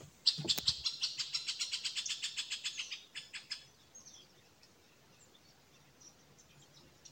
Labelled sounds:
Middle Spotted Woodpecker (Dendrocoptes medius)
- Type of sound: call
- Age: adult
- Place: Vardarac, Općina Bilje, Osječko-baranjska županija, Croatia
- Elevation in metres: 80
- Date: 2021-09-14 09:30